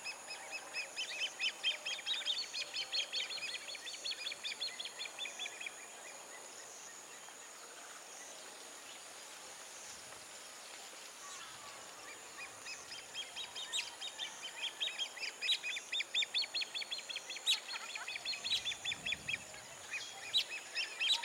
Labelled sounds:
African Pied Hornbill (Lophoceros fasciatus)
- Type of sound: song